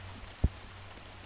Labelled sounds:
Great Tit (Parus major)
- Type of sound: call
- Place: Val d'Aran, Lleida, Catalunya, Spain
- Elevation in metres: 1200
- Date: 2020-07-12 15:00